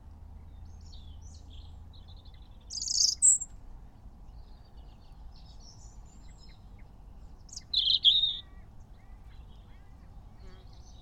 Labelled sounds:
European Robin (Erithacus rubecula)
- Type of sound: song
- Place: Ballymoney, Wexford, County Wexford, Ireland
- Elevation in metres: 40
- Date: 2022-08-25 09:00